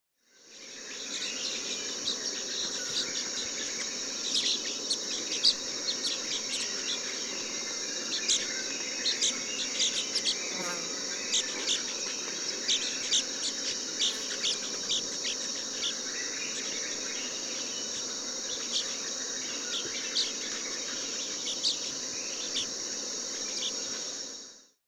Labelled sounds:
Bronze Mannikin (Spermestes cucullata)
- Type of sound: call
- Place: Mad Man's crossing, Jimbe drainage, North-western province, Zambia
- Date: 2019-09-22 06:30